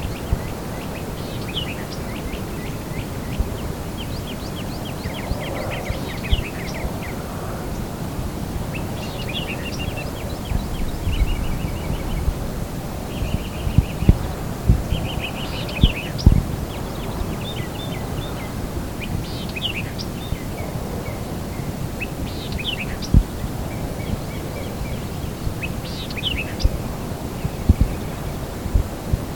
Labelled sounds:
White-eyed Vireo (Vireo griseus)
- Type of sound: song